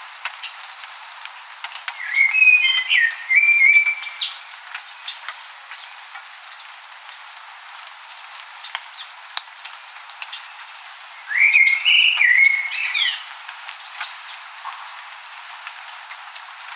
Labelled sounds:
Common Blackbird (Turdus merula)
- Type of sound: song